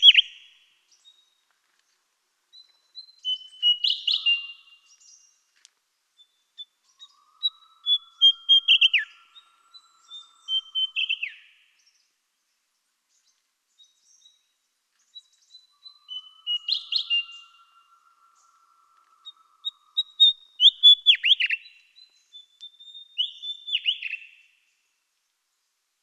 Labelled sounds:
Grey-bellied Tesia (Tesia cyaniventer)
- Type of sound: song